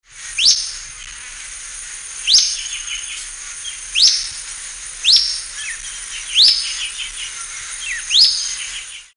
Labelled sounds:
Olivaceous Woodcreeper (Sittasomus griseicapillus)
- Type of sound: call
- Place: PN Iguazu, Misiones, Argentina
- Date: 1999-10-30